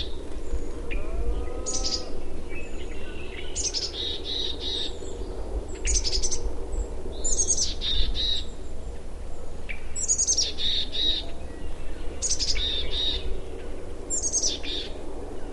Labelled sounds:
Mountain Chickadee (Poecile gambeli)
- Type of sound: call